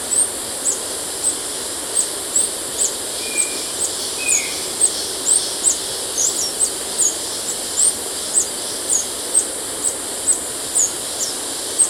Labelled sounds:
Stripe-throated Hermit (Phaethornis striigularis)
- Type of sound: song